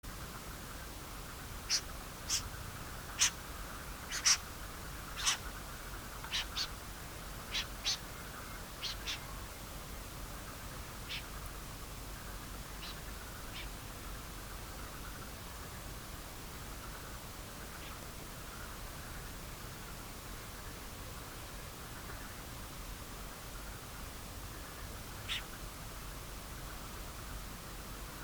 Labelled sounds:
Pin-tailed Snipe (Gallinago stenura)
- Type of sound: flight call
- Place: Khasanskiy rayon, Primorskiy kray, Russian Federation
- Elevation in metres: 130
- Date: 2015-05-07 20:30